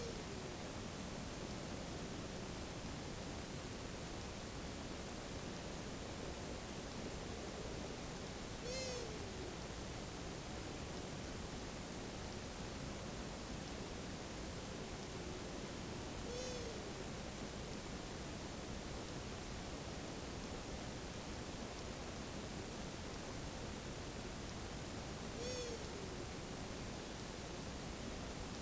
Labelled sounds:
Long-eared Owl (Asio otus)
- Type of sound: song